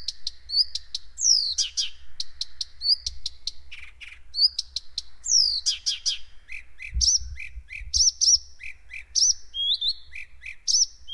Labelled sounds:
Blyth's Reed Warbler (Acrocephalus dumetorum)